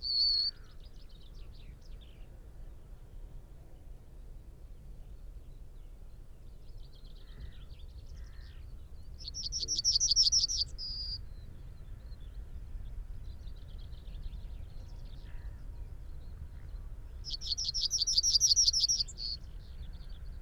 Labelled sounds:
Yellowhammer (Emberiza citrinella)
- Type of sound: song